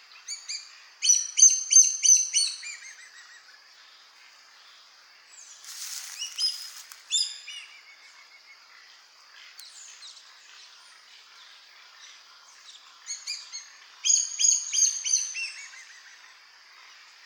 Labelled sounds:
Common Black Hawk (Buteogallus anthracinus)
- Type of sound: song